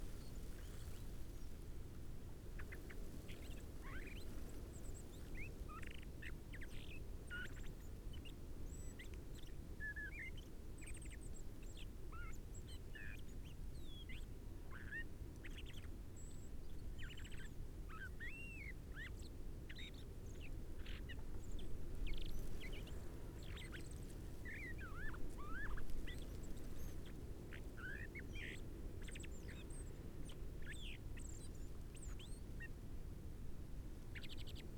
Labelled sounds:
Common Blackbird (Turdus merula)
- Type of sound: song, subsong
- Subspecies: merula
- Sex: male
- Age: adult
- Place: Ryedale District (near Helperthorpe), North Yorkshire, England, United Kingdom
- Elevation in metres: 90
- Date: 2020-11-15 07:19
- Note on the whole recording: Blackbird subsong ... dpa 4060s in parabolic to MixPre3 ... not edited ... background noise ... rain